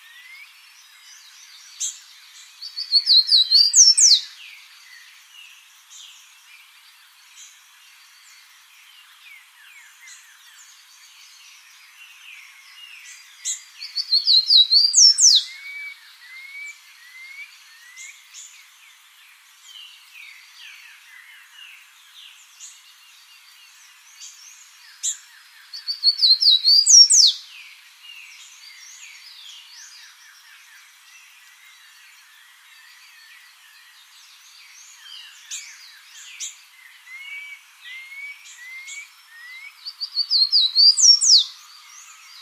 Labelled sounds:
Golden-crowned Warbler (Basileuterus culicivorus)
- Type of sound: song
- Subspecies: hypoleucus
- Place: Caraca Monastery, Minas Gerais, Brazil
- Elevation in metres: 800
- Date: 2016-09-20 06:45